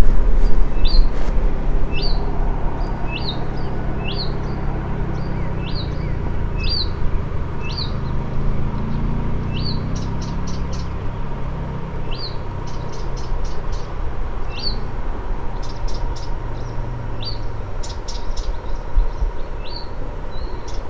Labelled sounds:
Blyth's Reed Warbler (Acrocephalus dumetorum)
- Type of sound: song